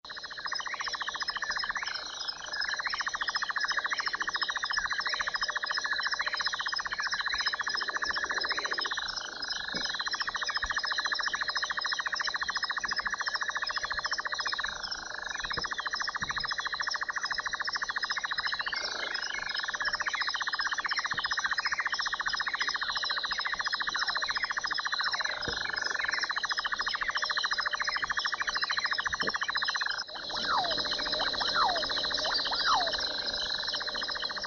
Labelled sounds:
Square-tailed Nightjar (Caprimulgus fossii)
- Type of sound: call
- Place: Kafue National Park, Zambia
- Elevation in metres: 700
- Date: 2003-10-20 06:00